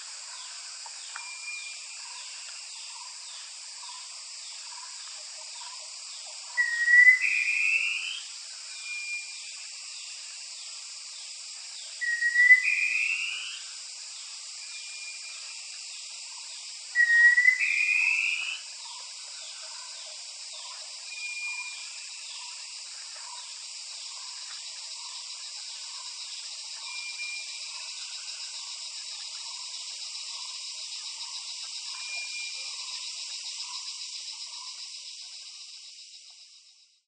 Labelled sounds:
Marbled Wren-Babbler (Turdinus marmoratus)
- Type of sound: duet